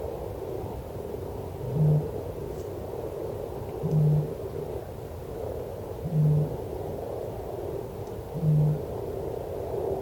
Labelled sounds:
Eurasian Bittern (Botaurus stellaris)
- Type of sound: song
- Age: adult
- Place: Pornaistenniemi, Helsinki, Uusimaa, Finland
- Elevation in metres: 0
- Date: 2018-04-28 00:30
- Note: Breeding song of the common frog (Rana temporaria) in the background